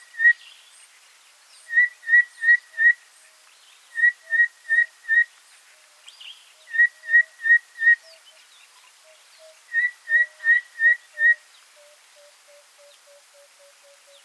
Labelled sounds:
Cape Batis (Batis capensis)
- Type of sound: song